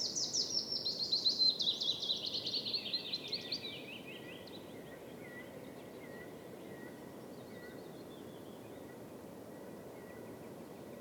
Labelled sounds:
Willow Warbler (Phylloscopus trochilus)
- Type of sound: song